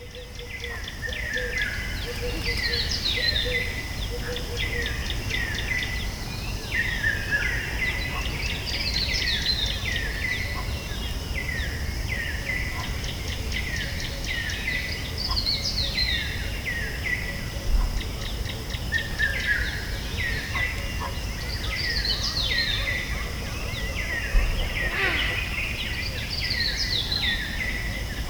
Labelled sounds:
Green Crombec (Sylvietta virens)
- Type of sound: song
- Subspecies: baraka
- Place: Botanical Gardens Entebbe, Wakisso District, Uganda
- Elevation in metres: 1100
- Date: 2013-06-09 08:30
- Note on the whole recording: Note 4 cuckoo species in background